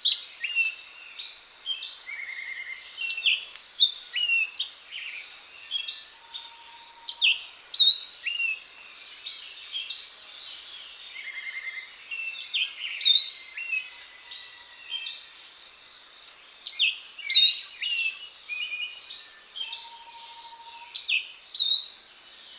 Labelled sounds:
Orange-billed Nightingale-Thrush (Catharus aurantiirostris)
- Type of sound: Song